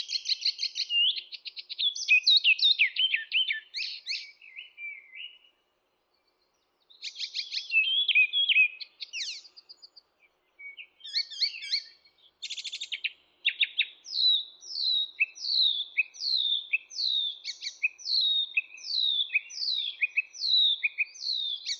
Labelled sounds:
Icterine Warbler (Hippolais icterina)
- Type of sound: song